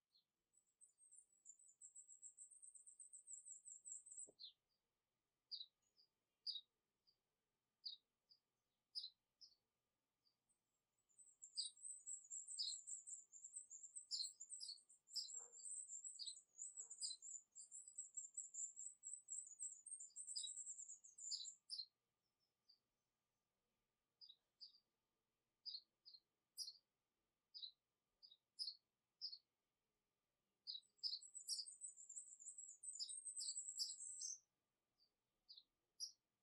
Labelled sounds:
Western Spindalis (Spindalis zena)
- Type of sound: song